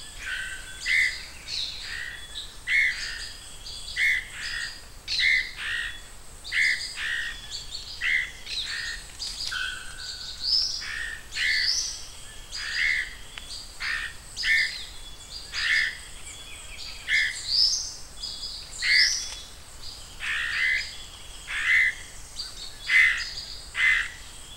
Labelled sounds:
Spot-breasted Antvireo (Dysithamnus stictothorax)
- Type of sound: call